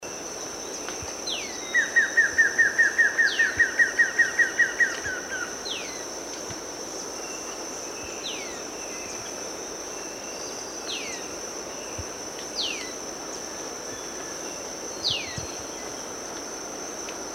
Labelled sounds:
Scarlet-rumped Cacique (Cacicus microrhynchus)
- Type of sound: song
- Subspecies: pacificus
- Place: Pichincha: Río Guaycuyacu, Ecuador
- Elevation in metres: 550
- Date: 2004-07-01 06:45